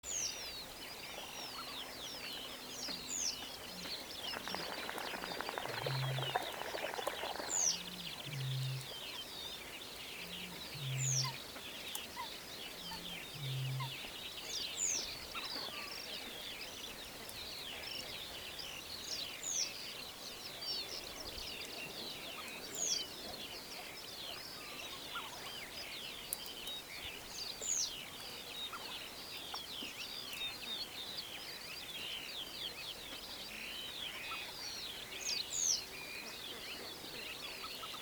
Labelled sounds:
Western Yellow Wagtail (Motacilla flava)
- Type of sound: call, song
- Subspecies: beema
- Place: Abzelilovskiy rayon, Respublika Bashkortostan, Russian Federation
- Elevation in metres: 400
- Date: 2016-05-06 09:00